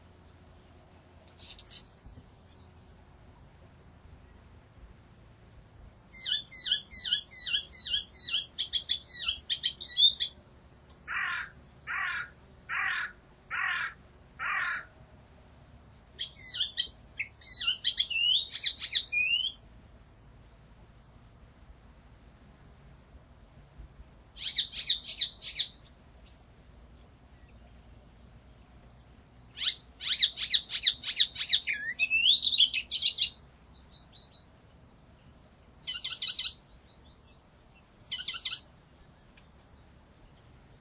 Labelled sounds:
Icterine Warbler (Hippolais icterina)
- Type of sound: song